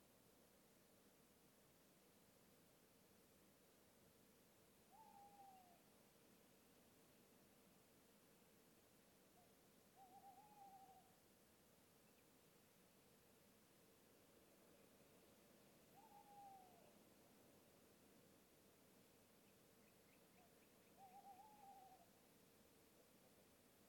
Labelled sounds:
Tawny Owl (Strix aluco)
- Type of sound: song